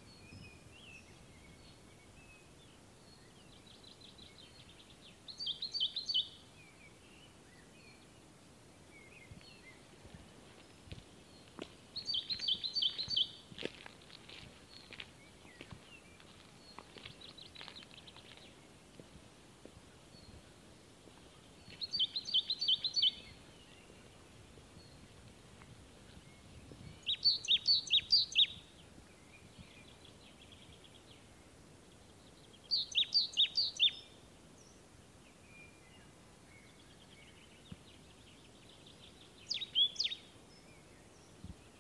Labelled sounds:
Coal Tit (Periparus ater)
- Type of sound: song